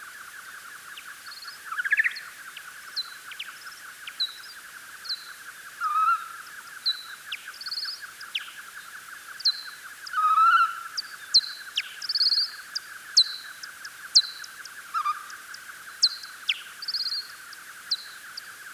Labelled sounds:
Nathusius's Pipistrelle (Pipistrellus nathusii)
- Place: Gemeinde Gaißau (near Gaißau), Bregenz District, Vorarlberg, Austria
- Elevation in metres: 400
- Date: 2019-09-22 20:11
- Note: Chiroptera Test Pettersson D240x original recording (=time expanded 10x, sampling rate 44.100 Hz), just a new sampling rate: 32.000 Hz Pipistrellus nathusii: echolocation calls, various social calls "real time" recording: XC759030